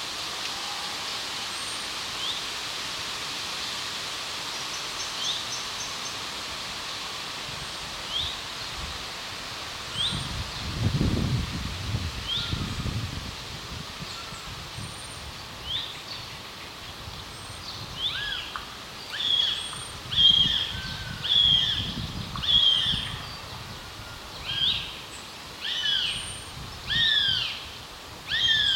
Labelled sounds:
Northern Goshawk (Accipiter gentilis)